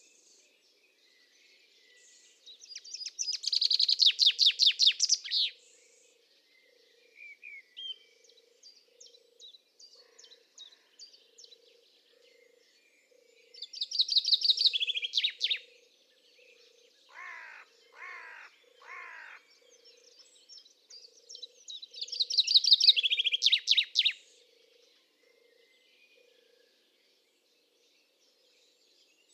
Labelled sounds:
Common Chaffinch (Fringilla coelebs)
- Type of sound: song